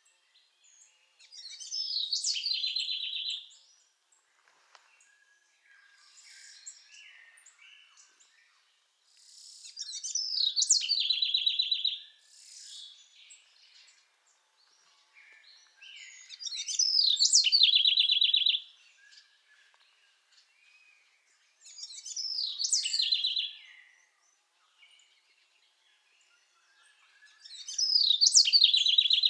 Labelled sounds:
House Wren (Troglodytes aedon)
- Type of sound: song